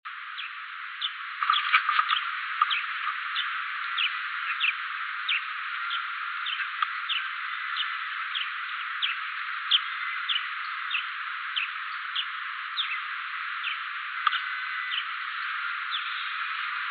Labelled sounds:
Yellow-spotted Bush Sparrow (Gymnoris pyrgita)
- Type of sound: song
- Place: Olepolos, Magadi Road, Kenya
- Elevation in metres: 1625
- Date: 2014-11-12 15:00